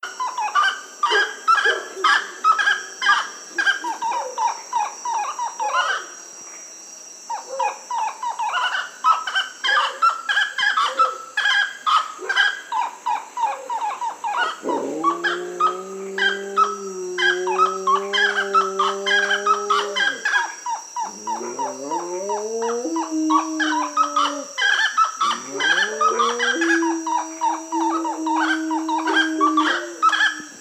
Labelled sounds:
Grey-cowled Wood Rail (Aramides cajaneus)
- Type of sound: song
- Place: Mana Dulce, Cundinamarca, Colombia
- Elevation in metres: 380
- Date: 2018-07-23 20:30